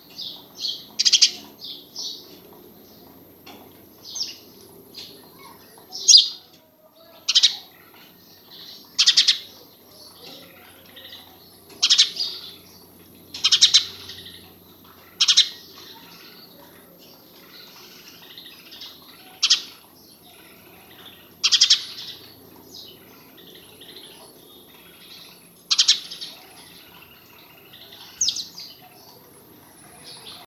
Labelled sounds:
House Sparrow (Passer domesticus)